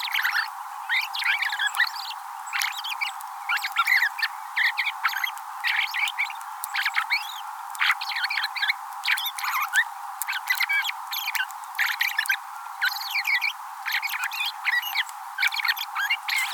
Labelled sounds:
Fieldfare (Turdus pilaris)